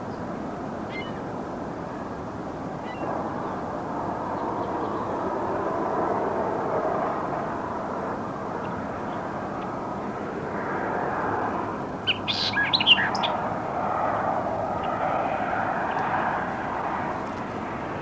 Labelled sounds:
White-eyed Vireo (Vireo griseus)
- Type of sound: song